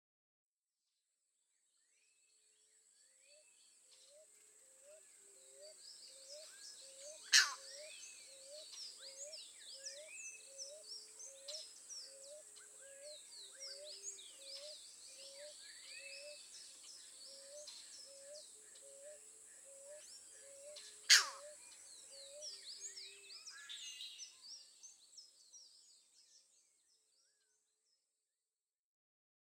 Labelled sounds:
Green Heron (Butorides virescens)
- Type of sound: song
- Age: adult
- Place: El Fortín, Pijijiapan, Chiapas, Mexico
- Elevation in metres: 10
- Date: 2013-08-02 16:20